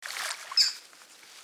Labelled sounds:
Striated Heron (Butorides striata)
- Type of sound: flight call
- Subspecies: brevipes
- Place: Shinas, Al Batinah, Oman
- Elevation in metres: 0
- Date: 2018-02-04 09:30